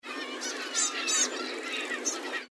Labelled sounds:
Pink-footed Shearwater (Ardenna creatopus)
- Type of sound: call, flight call
- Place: 8 km off of Valparaiso, V Region, Chile
- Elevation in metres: -130
- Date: 2021-12-11 10:00